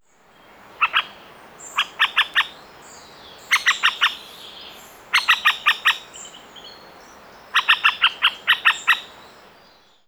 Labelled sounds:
Middle Spotted Woodpecker (Dendrocoptes medius)
- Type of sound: call
- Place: Vana-Vastseliina, Võru Parish, Võru maakond, Estonia
- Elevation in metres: 130
- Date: 2023-06-18 08:30